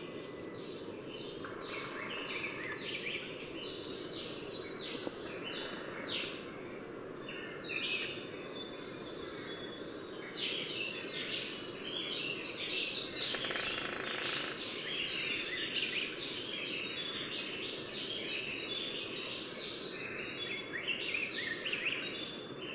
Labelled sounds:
Hairy Woodpecker (Leuconotopicus villosus)
- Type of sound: call